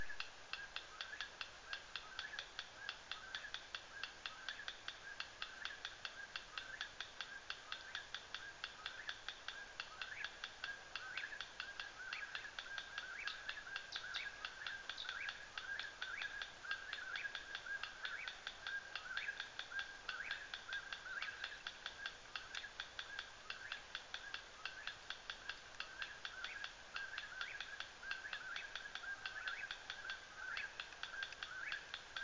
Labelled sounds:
Yellow Rail (Coturnicops noveboracensis)
- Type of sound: song
- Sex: male
- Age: adult
- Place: Ross Marsh, Manitoba, Canada
- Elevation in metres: 280
- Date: 2020-06-12 23:00
- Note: Recording amplified. Habitat: Marsh